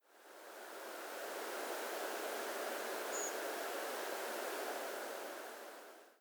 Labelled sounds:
Redwing (Turdus iliacus)
- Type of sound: flight call
- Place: Tychy Hetmańska (near Tychy), Tychy, śląskie, Poland
- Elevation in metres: 260
- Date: 2019-10-15 02:04